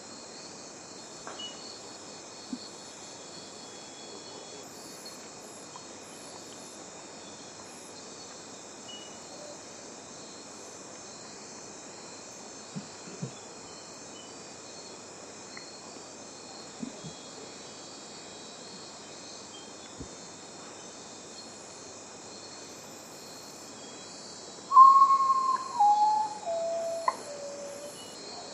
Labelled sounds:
Common Potoo (Nyctibius griseus)
- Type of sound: song